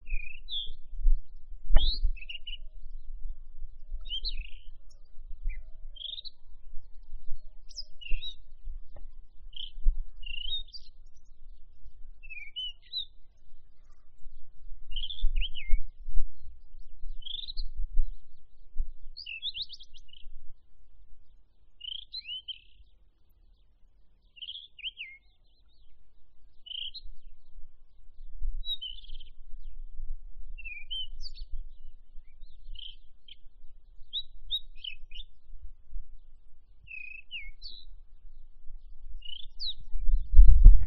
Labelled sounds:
Rufous-tailed Scrub Robin (Cercotrichas galactotes)
- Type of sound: song
- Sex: male
- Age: adult
- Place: Comarca de Antequera (near Mollina), Málaga, Andalucía, Spain
- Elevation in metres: 480
- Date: 2022-07-13 10:00